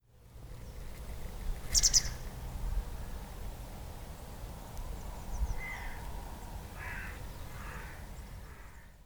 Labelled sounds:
White Wagtail (Motacilla alba)
- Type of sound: flight call
- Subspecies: yarrellii
- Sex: male
- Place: Malvern, Worcestershire, England, United Kingdom
- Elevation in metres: 60
- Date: 2013-12-29 08:30